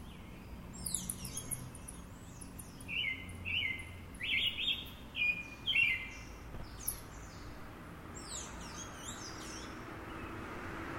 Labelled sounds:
Black-billed Thrush (Turdus ignobilis)
- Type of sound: dawn song